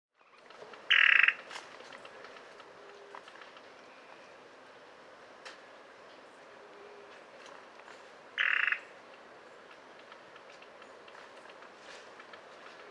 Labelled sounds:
Ochre-faced Tody-Flycatcher (Poecilotriccus plumbeiceps)
- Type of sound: call